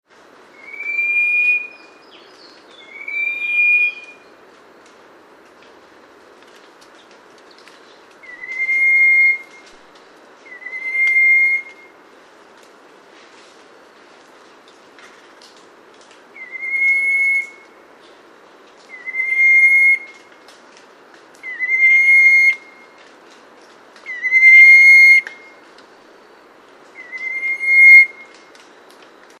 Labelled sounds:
Southern Shrikebill (Clytorhynchus pachycephaloides)
- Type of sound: song
- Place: Parc Provincial de La Riviere bleue, New Caledonia, France
- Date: 2009-07-01